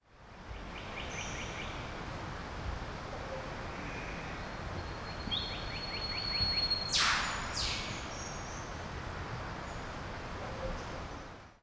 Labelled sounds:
Eastern Whipbird (Psophodes olivaceus)
- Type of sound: song
- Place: Upper Barron, Tablelands Regional, Queensland, Australia
- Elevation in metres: 950
- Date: 2017-07-30 07:15
- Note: Used high pass filter